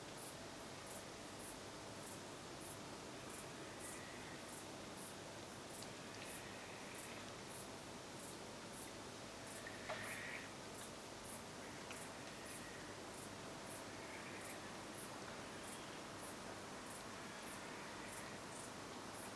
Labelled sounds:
Western Barn Owl (Tyto alba)
- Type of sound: flight call